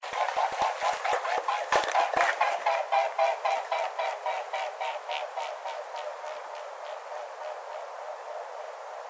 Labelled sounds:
Mute Swan (Cygnus olor)
- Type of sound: Wing noise in flight
- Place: Bajo Bidasoa (near Irun), Gipuzkoa, Basque Country, Spain
- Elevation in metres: 0
- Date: 2013-12-03 16:00
- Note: Wing noise in flight